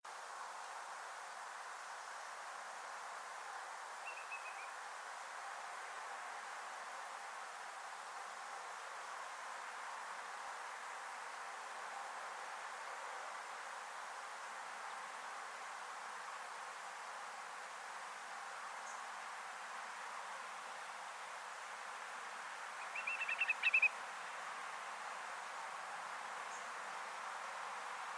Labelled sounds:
Eurasian Whimbrel (Numenius phaeopus)
- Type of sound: nocturnal flight call
- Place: Saint-Avertin, Indre-et-Loire, Centre-Val de Loire, France
- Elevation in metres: 80
- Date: 2021-09-02 06:35